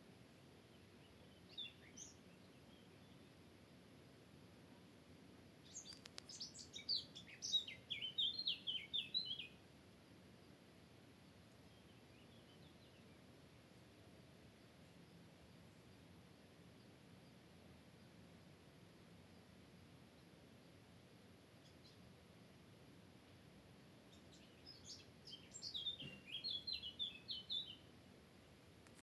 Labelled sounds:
Eurasian Blackcap (Sylvia atricapilla)
- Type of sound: song